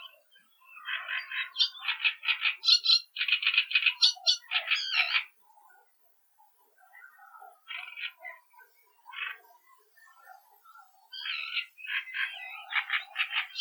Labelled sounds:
Great Reed Warbler (Acrocephalus arundinaceus)
- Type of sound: song